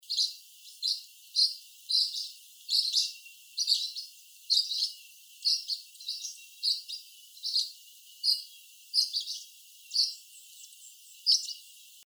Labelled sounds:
Spectacled Parrotlet (Forpus conspicillatus)
- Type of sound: call, subsong
- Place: Piscicola NY, Colombia
- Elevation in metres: 900
- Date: 2020-09-13 11:00